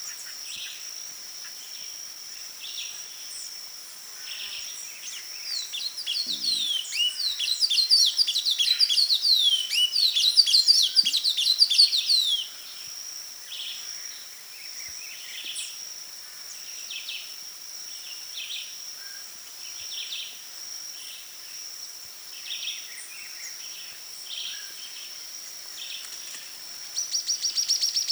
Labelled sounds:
Azure-shouldered Tanager (Thraupis cyanoptera)
- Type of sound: song